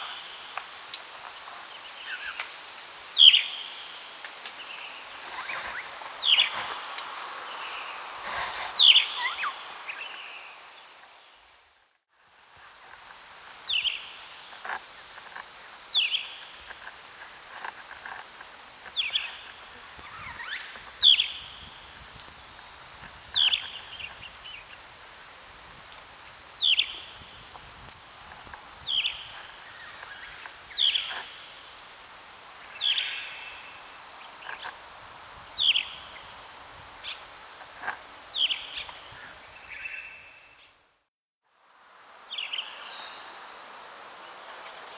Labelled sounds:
Blackstart (Oenanthe melanura)
- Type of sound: song